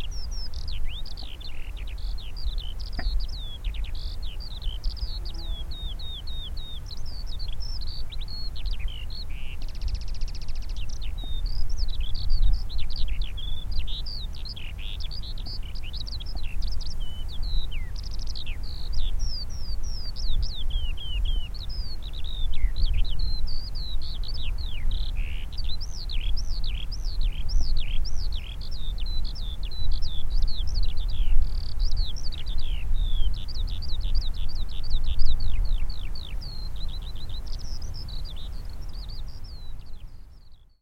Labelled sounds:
Eurasian Skylark (Alauda arvensis)
- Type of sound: song